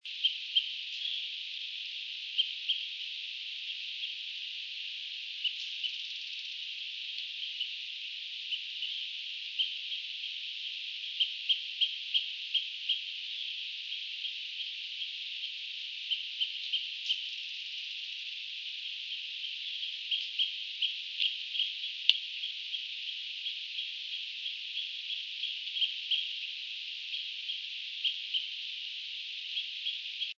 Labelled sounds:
Smoke-colored Pewee (Contopus fumigatus)
- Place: Colombia, Tolima, Anzoategui, Palomar, Parche de bosque
- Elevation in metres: 2800
- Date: 2007-05-09 8:45